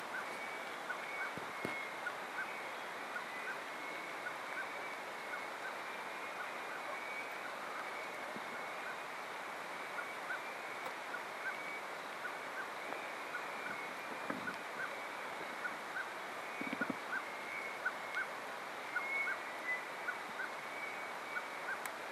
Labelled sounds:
Freckled Nightjar (Caprimulgus tristigma)
- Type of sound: song
- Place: Mbizana, Transkei District, Eastern Cape, South Africa
- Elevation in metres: 260
- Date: 2019-11-01 19:00
- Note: Bird heard calling from a steep rocky hillside over looking the river in the far distance. The Swamp Nightjar was also calling from that area just before this one called. It was heavily overcast and drizzling at nightfall in springtime. The call is the 'bow-wow' call in the far distance